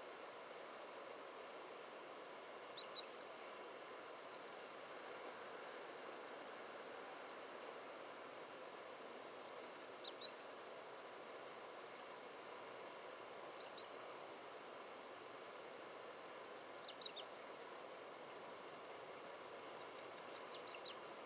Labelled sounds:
Wood Sandpiper (Tringa glareola)
- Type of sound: nocturnal flight call